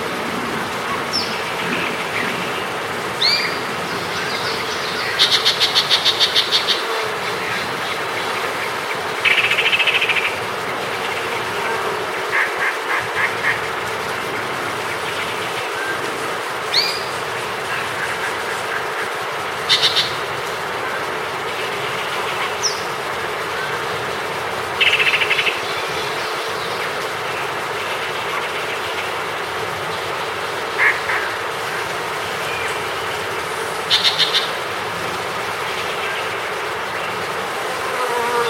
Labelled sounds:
Yellow-breasted Chat (Icteria virens)